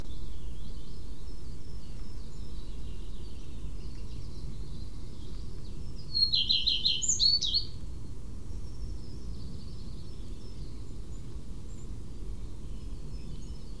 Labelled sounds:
Common Redstart (Phoenicurus phoenicurus)
- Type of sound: mimicry/imitation, song
- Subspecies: phoenicurus
- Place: Franchard, Fontainebleau, Seine-et-Marne, Île-de-France, France
- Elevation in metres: 140
- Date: 1991-06-02 07:30
- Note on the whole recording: Mimicry of several species, most of which can be found in Fontainebleau Forest. However that is not the case of the Sardinian Warbler : an imitation can be heard near the end of the recording (6:57), alternating two call types of this mediterranean warbler. Recorded with SONY TCD10 (DAT) & Telinga (mono)